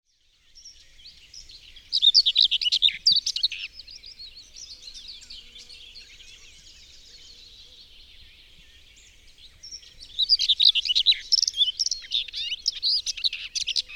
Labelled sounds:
Common Whitethroat (Curruca communis)
- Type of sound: song
- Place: Vara Parish, Tartumaa, Estonia
- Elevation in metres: 50
- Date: 2014-05-20 04:30